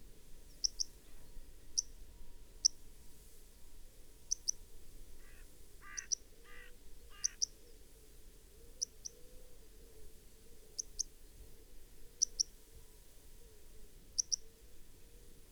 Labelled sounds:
Corn Bunting (Emberiza calandra)
- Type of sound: call